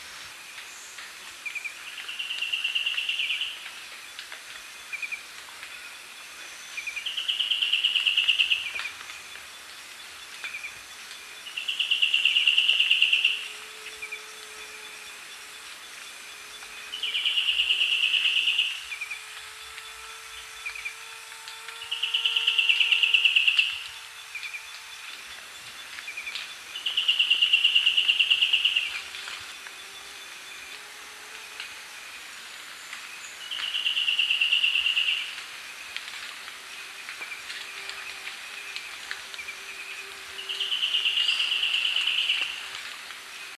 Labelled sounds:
Trilling Gnatwren (Ramphocaenus melanurus)